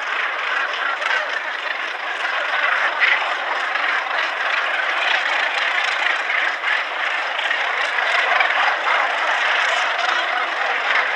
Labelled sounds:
Northern Gannet (Morus bassanus)
- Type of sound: call